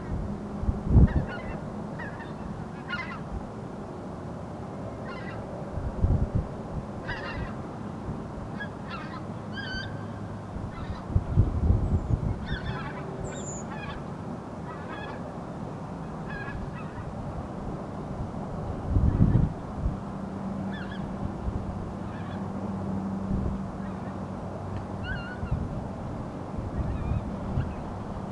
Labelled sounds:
Greater White-fronted Goose (Anser albifrons)
- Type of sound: nocturnal flight call
- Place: Marki, powiat wołomiński, mazowieckie, Poland
- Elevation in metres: 80
- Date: 2024-03-16 02:00